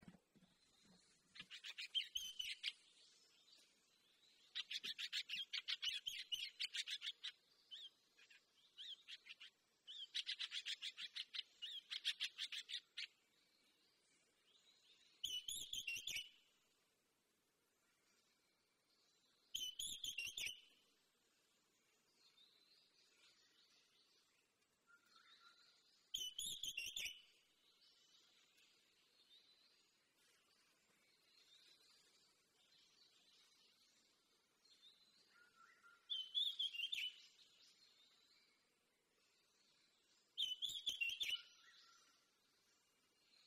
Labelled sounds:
Dusky Fulvetta (Schoeniparus brunneus)
- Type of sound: call, song
- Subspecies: olivaceus
- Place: Hanzhong Shi, Shaanxi Sheng, China
- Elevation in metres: 1460
- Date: 2013-06-30 06:00